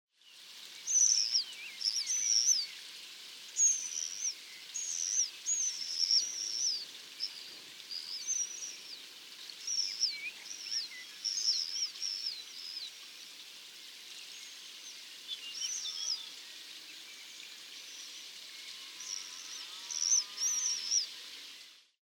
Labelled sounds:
Plain Swift (Apus unicolor)
- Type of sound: call
- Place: Ponta Do Pargo, Madeira, Madeira, Portugal
- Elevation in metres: 440
- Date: 2017-06-03 16:30
- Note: Calls of a small group in flight